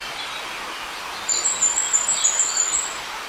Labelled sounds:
Blue-cheeked Flowerpecker (Dicaeum maugei)
- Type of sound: song
- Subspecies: maugei
- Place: Wetar Island, Indonesia
- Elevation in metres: 190
- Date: 2014-10-11 09:30